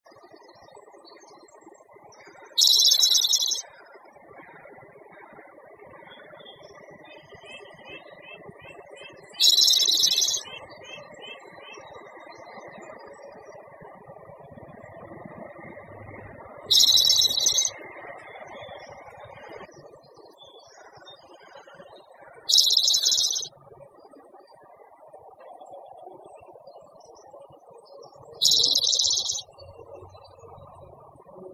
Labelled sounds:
Spotted Towhee (Pipilo maculatus)
- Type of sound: song
- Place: Seattle, WA, United States
- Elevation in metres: 50
- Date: 2006-04-10 07:30